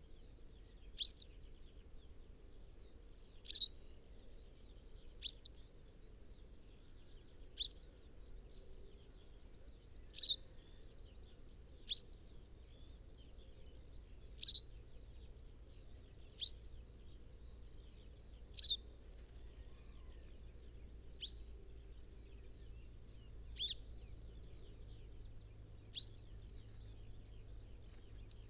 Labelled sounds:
Western Yellow Wagtail (Motacilla flava)